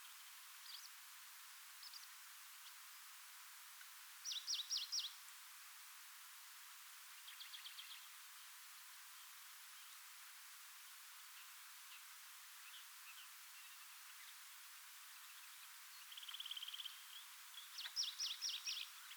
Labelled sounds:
Dusky Warbler (Phylloscopus fuscatus)
- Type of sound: song